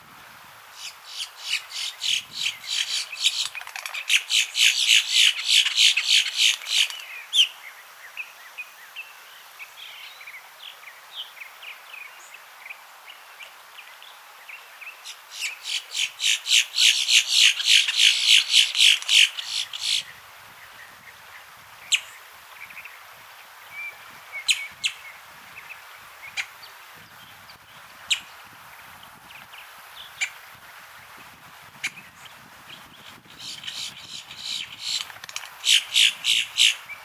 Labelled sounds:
Boat-tailed Grackle (Quiscalus major)
- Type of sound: call